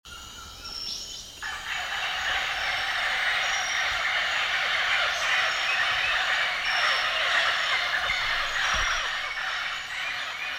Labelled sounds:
Southern Mealy Amazon (Amazona farinosa)
- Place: PNN Chiribiquete, cunaré- Amú, Colombia
- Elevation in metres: 350
- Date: 2001-01-02